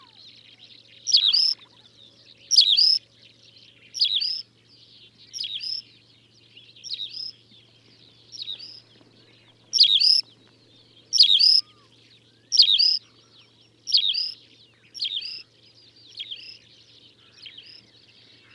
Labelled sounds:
Tawny Pipit (Anthus campestris)
- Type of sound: song flight
- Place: Zharsuat, Kazakhstan
- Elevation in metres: 381
- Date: 2011-05-25 05:55